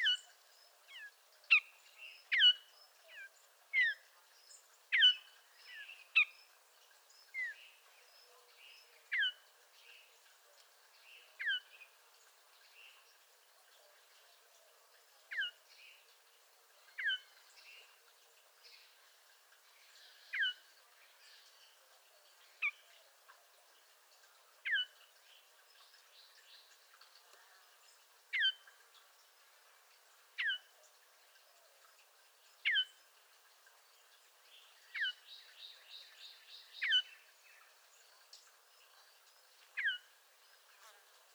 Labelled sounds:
Bullock's Oriole (Icterus bullockii)
- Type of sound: call